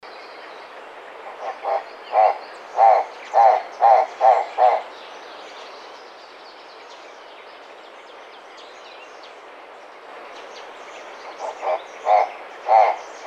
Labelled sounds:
Hartlaub's Turaco (Tauraco hartlaubi)
- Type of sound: song
- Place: Kirinyaga County, Kenya
- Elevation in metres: 1950
- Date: 2018-11-13 14:28